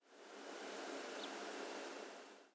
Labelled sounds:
Ortolan Bunting (Emberiza hortulana)
- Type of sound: call, flight call
- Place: Tychy Hetmańska (near Tychy), Tychy, śląskie, Poland
- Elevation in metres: 260
- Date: 2019-09-06 01:12